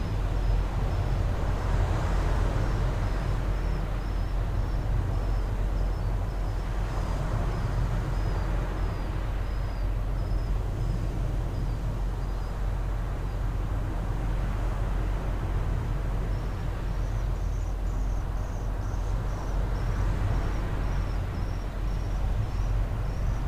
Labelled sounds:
White-rumped Swift (Apus caffer)
- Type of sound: begging call